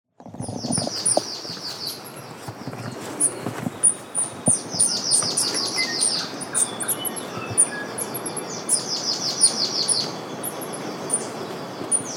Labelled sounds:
Rifleman (Acanthisitta chloris)
- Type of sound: begging call, call
- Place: Tiritiri Matangi Island, New Zealand
- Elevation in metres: 60
- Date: 2018-11-28 11:00
- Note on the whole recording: Natural vocalizations, possibly a juvenile begging from an adult, as they moved through the understory of mostly-native forest